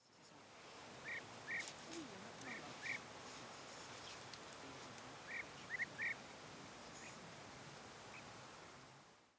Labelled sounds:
European Bee-eater (Merops apiaster)
- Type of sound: flight call
- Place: Cordes-sur-Ciel, Tarn, Occitanie, France
- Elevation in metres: 280
- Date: 2019-08-25 12:00